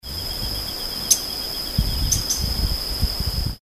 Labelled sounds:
Black Inca (Coeligena prunellei)
- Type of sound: call
- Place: RNA Reinita Cielo Azul, San Vicente de Chucuri, Santander, Colombia
- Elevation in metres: 1700
- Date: 2007-06-16 15:00
- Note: Call given as the bird flushed off a perch